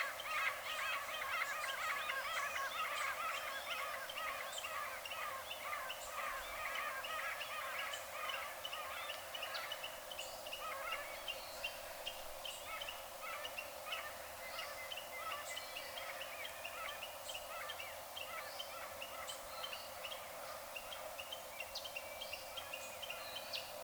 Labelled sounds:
Vinaceous-breasted Amazon (Amazona vinacea)
- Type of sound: song